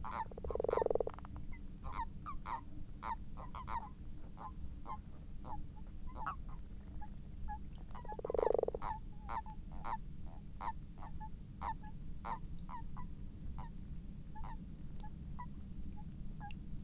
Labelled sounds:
Common Toad (Bufo bufo)
- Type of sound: advertisement call